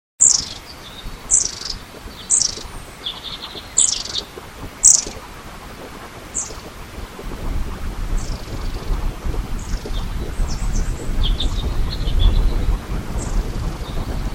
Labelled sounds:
Long-tailed Tit (Aegithalos caudatus)
- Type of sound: call
- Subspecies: europaeus
- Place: Lippitte, Strelcha, Pazardzhik Province, Bulgaria
- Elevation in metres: 480
- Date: 2015-04-19 19:15